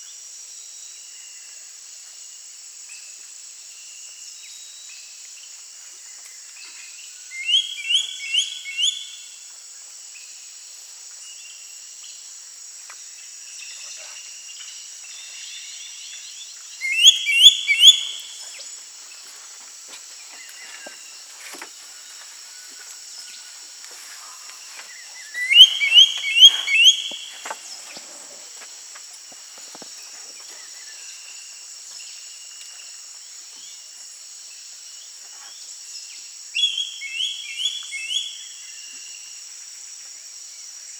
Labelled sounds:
Grey-bellied Hawk (Accipiter poliogaster)
- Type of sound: call